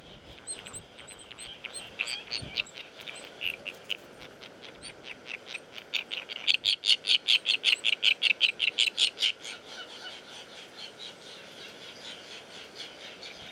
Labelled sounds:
White Tern (Gygis alba)
- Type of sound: call
- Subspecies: candida
- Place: Anaa, Îles Tuamotu, Îles Tuamotu-Gambier, France
- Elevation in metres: 0
- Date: 2021-01-20 17:19